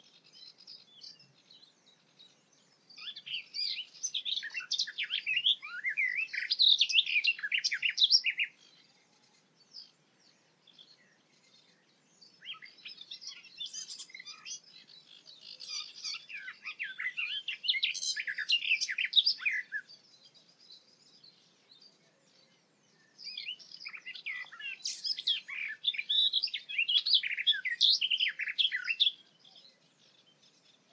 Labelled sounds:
Garden Warbler (Sylvia borin)
- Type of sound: song
- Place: Oder-Spree (near Storkow (Mark)), Brandenburg, Germany
- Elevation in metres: 40
- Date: 2021-06-17 04:16